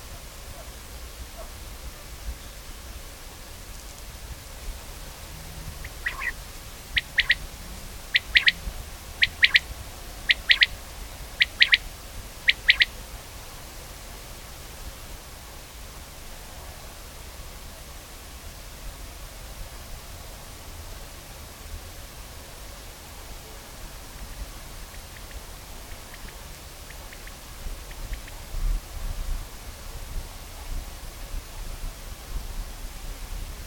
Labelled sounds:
Common Quail (Coturnix coturnix)